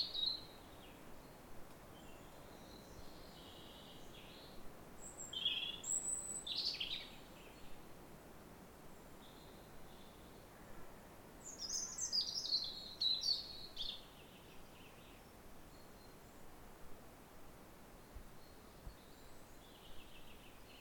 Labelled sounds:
European Robin (Erithacus rubecula)
- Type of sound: song